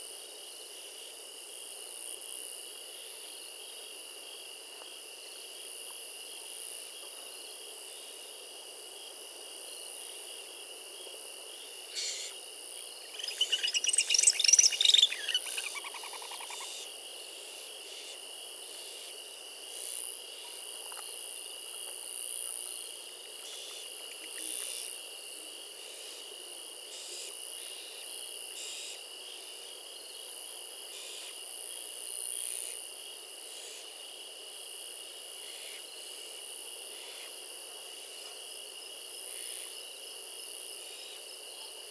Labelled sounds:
American Barn Owl (Tyto furcata)